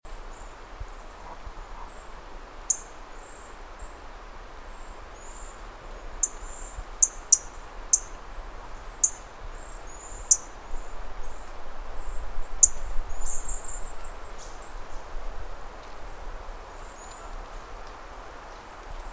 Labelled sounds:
Orange-crowned Warbler (Leiothlypis celata)
- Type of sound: call
- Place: Rocky Point Bird Observatory, Metchosin, Vancouver Island, BC, Canada
- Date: 2012-08-08 11:01